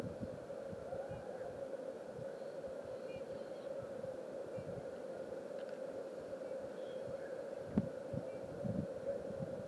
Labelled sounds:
Eurasian Bullfinch (Pyrrhula pyrrhula)
- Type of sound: flight call
- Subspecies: pyrrhula
- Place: Leusden, Leusden, Utrecht, Netherlands
- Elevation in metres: 10
- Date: 2019-10-30 15:00